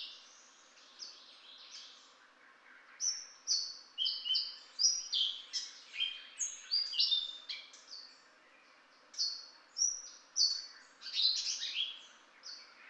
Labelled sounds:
White-tailed Crested Flycatcher (Elminia albonotata)
- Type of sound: song